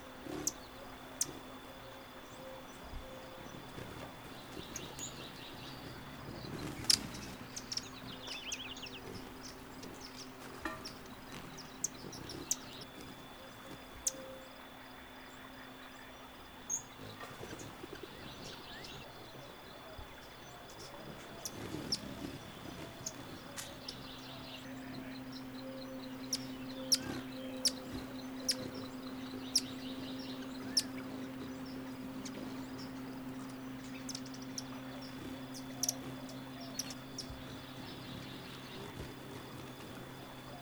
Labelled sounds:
Rivoli's Hummingbird (Eugenes fulgens)
- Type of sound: call